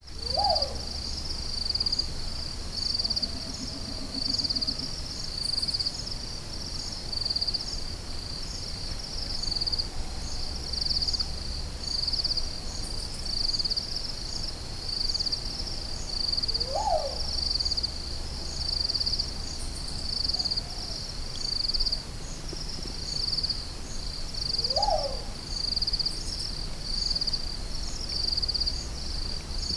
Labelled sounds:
African Wood Owl (Strix woodfordii)
- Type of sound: call
- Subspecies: woodfordii
- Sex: male
- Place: Simonga, Livingstone, Southern, Zambia
- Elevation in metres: 900
- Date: 2013-03-07 05:15